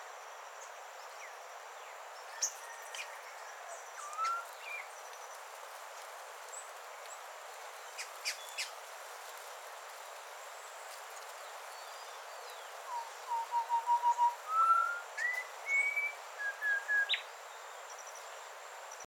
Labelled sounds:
Niceforo's Wren (Thryophilus nicefori)
- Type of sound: song